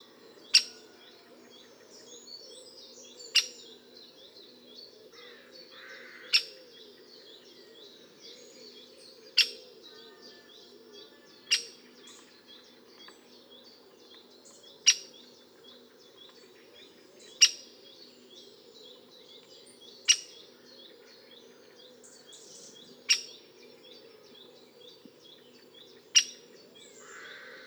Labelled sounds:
Great Spotted Woodpecker (Dendrocopos major)
- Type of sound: call
- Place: Great Britain (near Bodham), Norfolk, England, United Kingdom
- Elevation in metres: 60
- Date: 2020-07-12 05:00